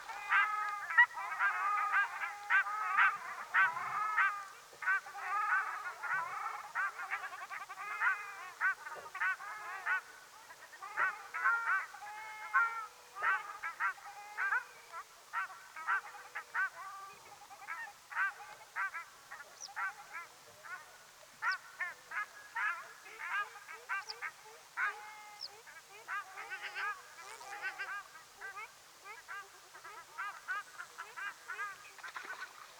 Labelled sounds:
Ruddy Shelduck (Tadorna ferruginea)
- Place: Nariin Hüryee, Tariat, Arkhangai, Mongolia
- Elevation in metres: 2100
- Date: 2022-09-08 08:00